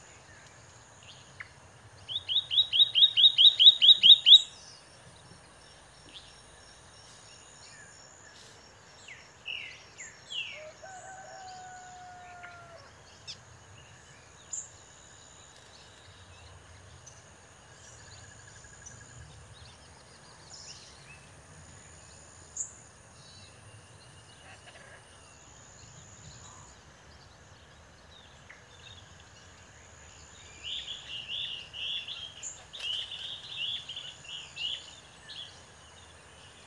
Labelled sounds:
Scrub Greenlet (Hylophilus flavipes)
- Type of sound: call, song
- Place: Piedras, Tolima, Colombia
- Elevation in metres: 650
- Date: 2022-04-17 9:00